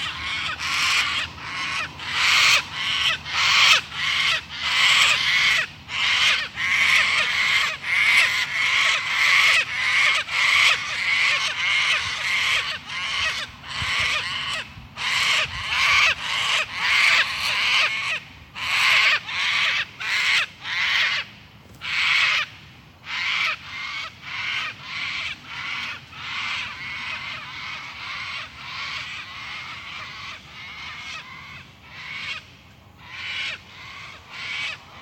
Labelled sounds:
Sulphur-crested Cockatoo (Cacatua galerita)
- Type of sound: flight call